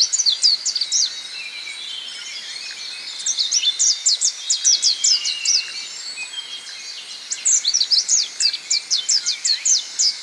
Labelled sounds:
Warbling White-eye (Zosterops japonicus)
- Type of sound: dawn song